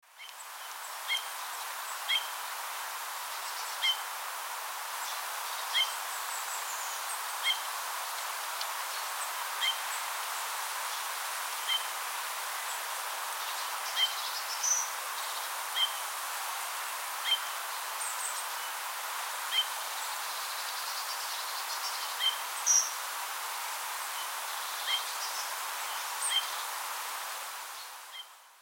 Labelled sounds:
Eurasian Bullfinch (Pyrrhula pyrrhula)
- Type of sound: call
- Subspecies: pileata
- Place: Send, Surrey, England, United Kingdom
- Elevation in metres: 25
- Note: calls of a presumed immature bird